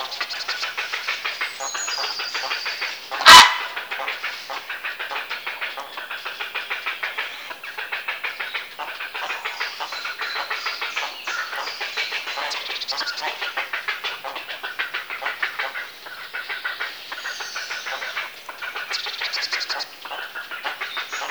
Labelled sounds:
Grey Heron (Ardea cinerea)